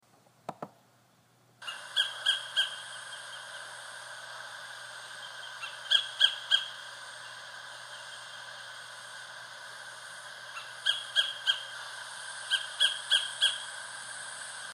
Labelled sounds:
Sacred Kingfisher (Todiramphus sanctus)
- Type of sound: call
- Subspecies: sanctus
- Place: New Lambton, New South Wales, Australia
- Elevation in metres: 110
- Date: 2012-12-23 10:00
- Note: An adult calling from a tree